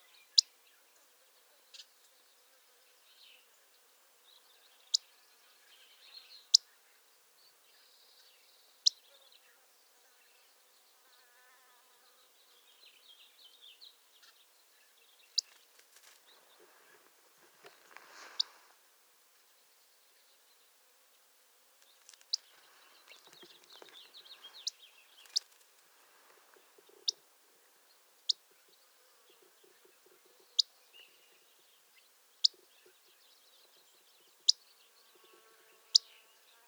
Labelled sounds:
American Grey Flycatcher (Empidonax wrightii)
- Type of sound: call